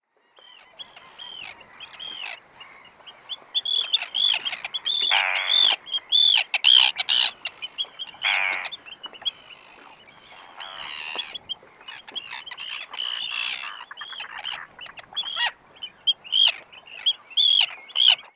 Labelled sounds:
Arctic Tern (Sterna paradisaea)
- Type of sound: alarm call, call
- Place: Rumpo, Vormsi Parish, Lääne maakond, Estonia
- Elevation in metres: 0
- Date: 2021-05-23 09:00
- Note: Kjaaarh, keer calls. Calls from a breeding colony (about 15 pairs). There was a more distant colony of Common Terns in the area as well, but these recorded birds were seen by binoculars and recorder was left in the edge of the colony while doing the survey on the islet